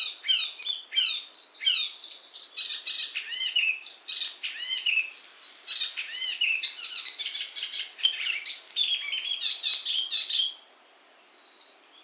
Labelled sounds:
Icterine Warbler (Hippolais icterina)